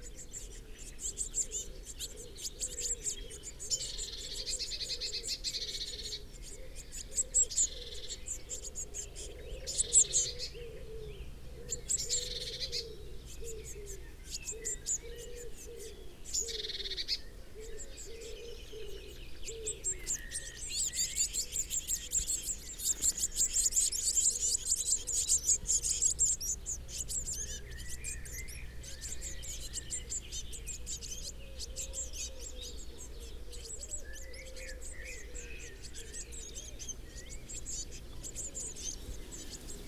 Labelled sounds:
Eurasian Blue Tit (Cyanistes caeruleus)
- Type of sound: call